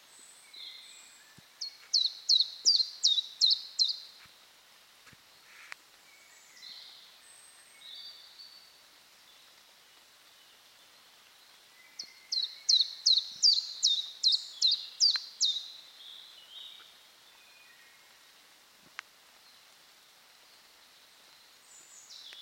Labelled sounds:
Common Chiffchaff (Phylloscopus collybita)
- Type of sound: song